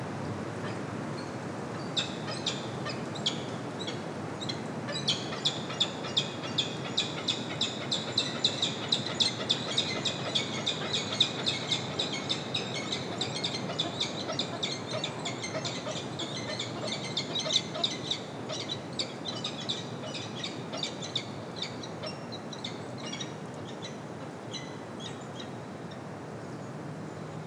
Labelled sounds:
Peregrine Falcon (Falco peregrinus)
- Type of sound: call
- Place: Calvados, Normandy, France
- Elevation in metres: 20
- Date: 2024-03-14 15:41